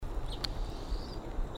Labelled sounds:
Pine Siskin (Spinus pinus)
- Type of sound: call
- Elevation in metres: 100
- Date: 2012-10-20 09:15